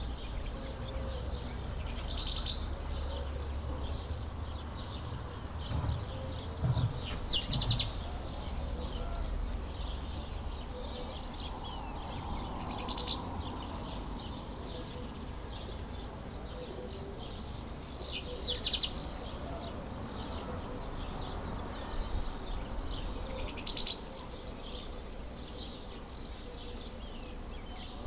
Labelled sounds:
Black Redstart (Phoenicurus ochruros)
- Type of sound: song
- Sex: male
- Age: adult
- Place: Monfragüe (near Torrejón el Rubio), Cáceres, Extremadura, Spain
- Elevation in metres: 300
- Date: 2023-05-19 19:30